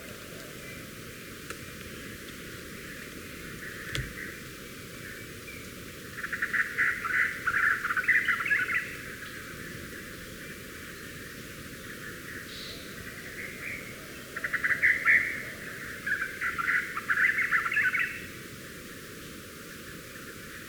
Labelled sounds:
Little Greenbul (Eurillas virens)